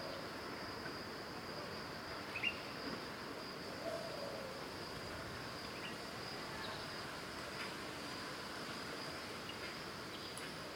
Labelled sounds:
Red-billed Starling (Spodiopsar sericeus)